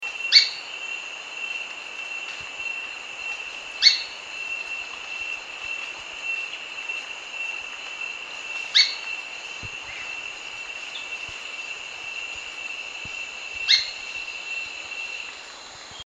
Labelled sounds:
Cinnamon-crested Spadebill (Platyrinchus saturatus)
- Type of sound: call
- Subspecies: saturatus
- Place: Junglaven Lodge, Amazonas, Venezuela
- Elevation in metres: 120
- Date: 2009-03-09